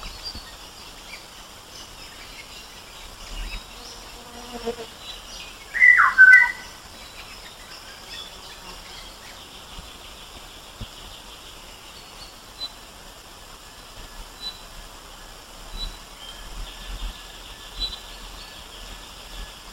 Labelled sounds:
Eurasian Golden Oriole (Oriolus oriolus)
- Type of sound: song